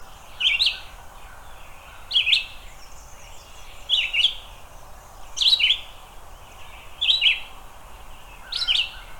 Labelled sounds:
Red-eyed Vireo (Vireo olivaceus)